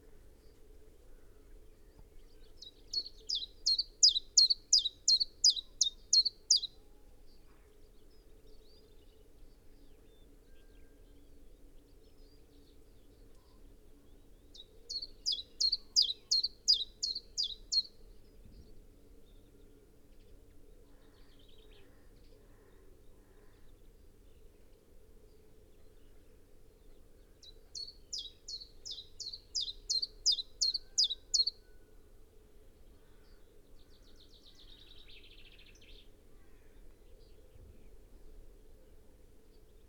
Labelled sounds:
Common Chiffchaff (Phylloscopus collybita)
- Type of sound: song
- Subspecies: collybita
- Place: Ryedale District, (near West Lutton), North Yorkshire, England, United Kingdom
- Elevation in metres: 100
- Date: 2019-04-14 07:15